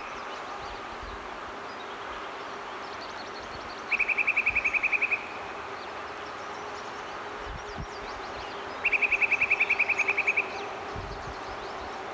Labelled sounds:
Yellow-breasted Chat (Icteria virens)
- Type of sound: song